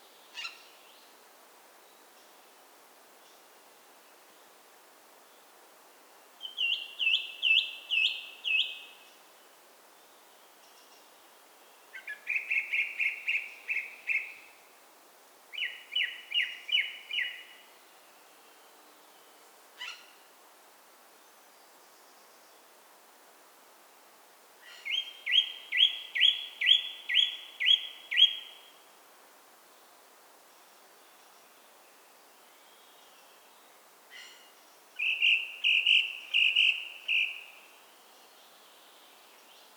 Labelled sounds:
Song Thrush (Turdus philomelos)
- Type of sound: song